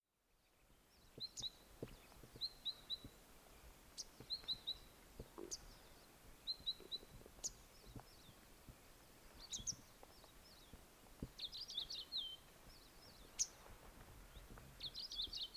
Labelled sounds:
Long-tailed Rosefinch (Carpodacus sibiricus)
- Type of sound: call
- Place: Bat-Ulzii, Övörkhangai, Mongolia
- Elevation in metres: 2500
- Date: 2019-07-19 06:30